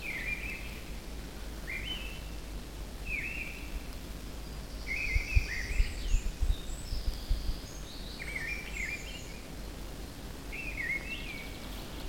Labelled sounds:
Mistle Thrush (Turdus viscivorus)
- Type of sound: song
- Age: adult
- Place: Løgumkloster, Tønder Municipality, Region of Southern Denmark, Denmark
- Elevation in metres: 20
- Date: 2022-03-13 08:00